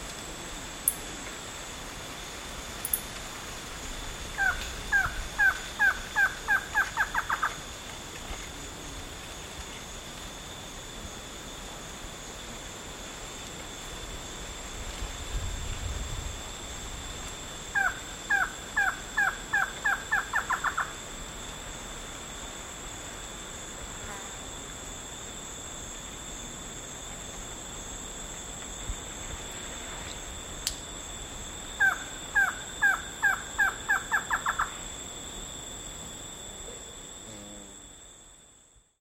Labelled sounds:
Northern Slaty Antshrike (Thamnophilus punctatus)
- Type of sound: song